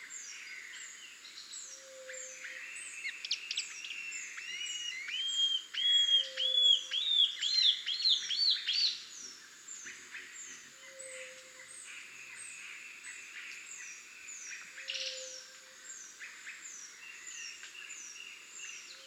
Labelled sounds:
Grey Antwren (Myrmotherula menetriesii)
- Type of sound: song